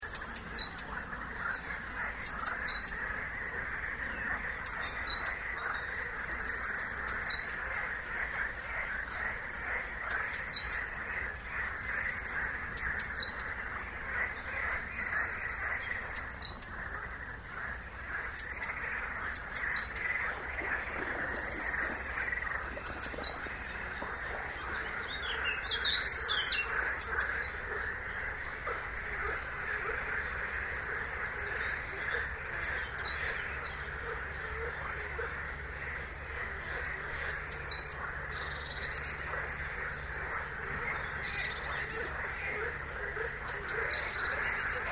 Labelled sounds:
Great Tit (Parus major)
- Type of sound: call
- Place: La Puye, Vienne, Poitou-Charentes, France
- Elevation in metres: 110
- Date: 2015-05-11 11:00
- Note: In border of pond, in a willow